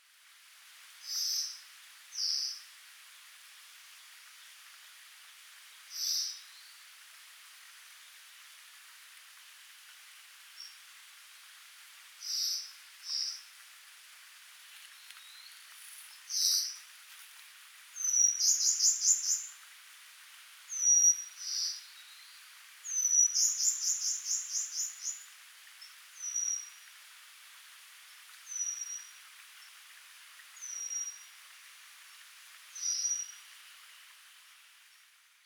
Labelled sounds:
White-crowned Forktail (Enicurus leschenaulti)
- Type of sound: call
- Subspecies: indicus
- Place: Nam Kat Yorla Pa (waterfall road), Oudomxay, Laos
- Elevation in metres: 1000
- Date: 2023-04-01 08:45
- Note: One or two birds calling then one singing, near small stream in forest. Same as XC790684